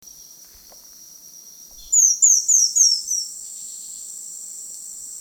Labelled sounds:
Pin-tailed Manakin (Ilicura militaris)
- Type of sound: song
- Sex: male
- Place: Guaratinga, Bahia, Brazil
- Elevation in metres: 220
- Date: 2017-08-16 12:00
- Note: FCF2276 - Fonoteca Casa da Floresta